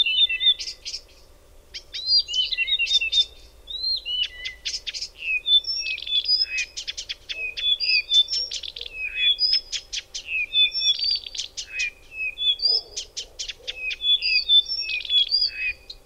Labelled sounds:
Blyth's Reed Warbler (Acrocephalus dumetorum)